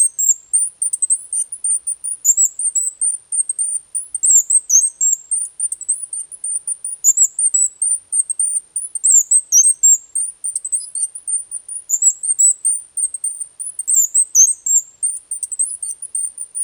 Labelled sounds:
Olive Finch (Arremon castaneiceps)
- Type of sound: song